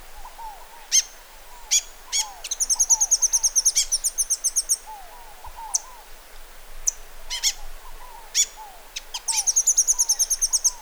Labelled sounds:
Guira Tanager (Hemithraupis guira)
- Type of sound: canto